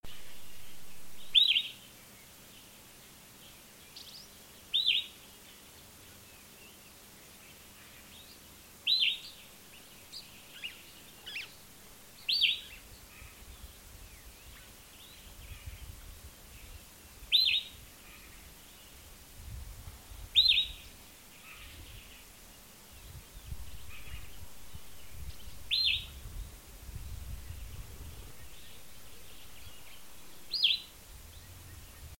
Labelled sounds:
Sombre Greenbul (Andropadus importunus)
- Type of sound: call
- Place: Grahamstown, Western District, Eastern Cape, South Africa
- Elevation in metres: 600
- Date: 2016-03-25 14:30
- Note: Single note calls of the bird calling from the top of a tree